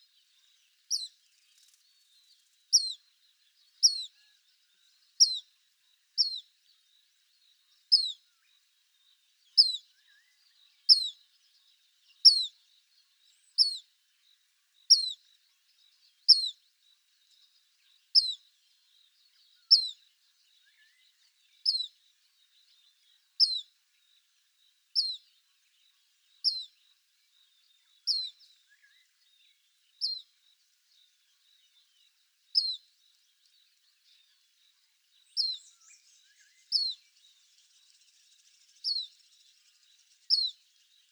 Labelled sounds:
Black Phoebe (Sayornis nigricans)
- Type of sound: call
- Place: Minas, San Miguel Tilquiápam, Oaxaca, Mexico
- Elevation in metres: 1600
- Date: 2021-07-29 08:30